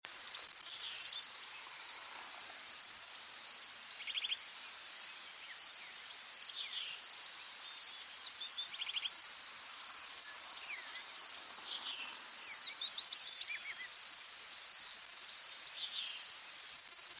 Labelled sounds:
Burnt-necked Eremomela (Eremomela usticollis)
- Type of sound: call
- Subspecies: usticollis
- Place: Mkuze Game Reserve, South Africa
- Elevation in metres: 200
- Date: 2010-01-03 9:42